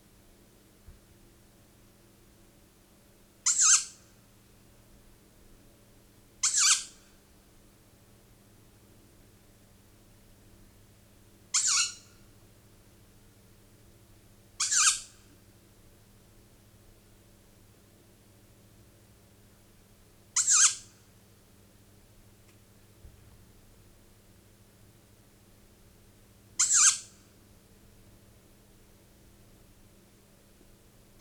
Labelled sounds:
Tawny Owl (Strix aluco)
- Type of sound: call